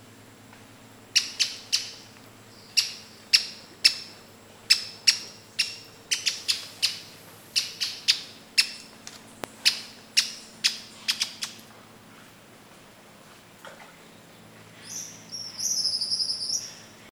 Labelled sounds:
Straight-billed Woodcreeper (Dendroplex picus)
- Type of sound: call